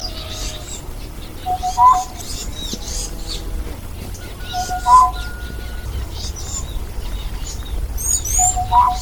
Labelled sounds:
Tropical Boubou (Laniarius major)
- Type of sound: duet, song
- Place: Kerio View, Kenya
- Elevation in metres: 2350
- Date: 2010-09-08